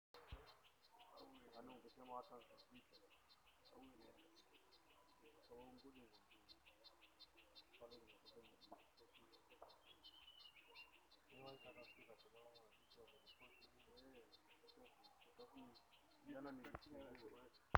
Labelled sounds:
Black-throated Wattle-eye (Platysteira peltata)
- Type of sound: song
- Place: Arumeru, Arusha Region, Tanzania
- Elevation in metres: 1200
- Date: 2017-09-07 10:52